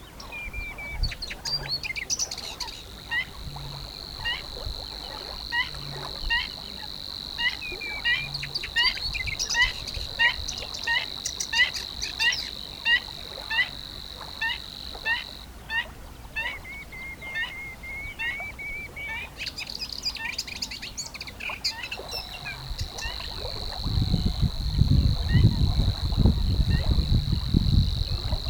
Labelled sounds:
Moustached Warbler (Acrocephalus melanopogon)
- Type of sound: song